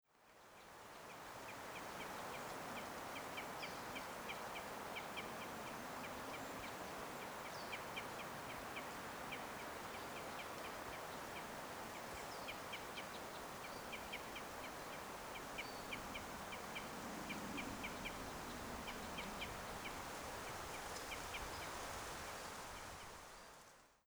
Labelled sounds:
Red Crossbill (Loxia curvirostra)
- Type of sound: call, flight call
- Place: Naturpark Stromberg-Heuchelberg, Baden-Württemberg, Germany
- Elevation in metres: 280
- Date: 2016-03-13
- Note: Type D. Mixed forest, noon